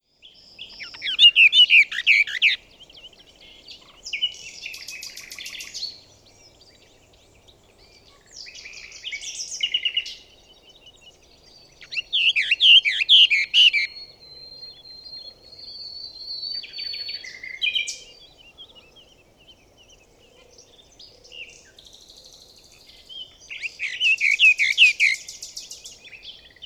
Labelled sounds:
Western Orphean Warbler (Curruca hortensis)
- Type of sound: song
- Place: Roquefort-des-Corbières, Aude, Occitanie, France
- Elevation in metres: 70
- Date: 2020-05-22 15:20